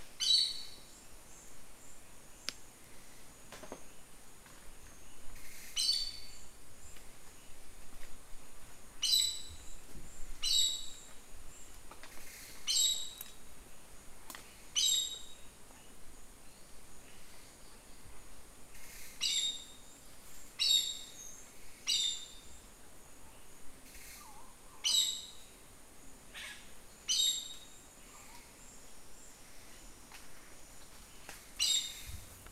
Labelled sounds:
Chestnut-eared Aracari (Pteroglossus castanotis)
- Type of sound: song